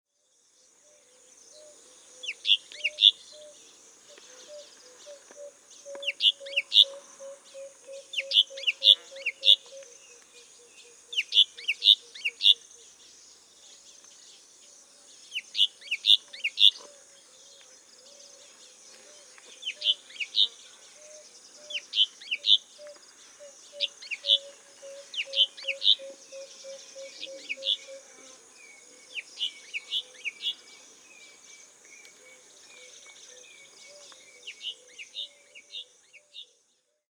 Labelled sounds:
Senegal Batis (Batis senegalensis)
- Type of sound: song
- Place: Kalakpa Forest, Ghana
- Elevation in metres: 70
- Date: 2017-11-15 06:55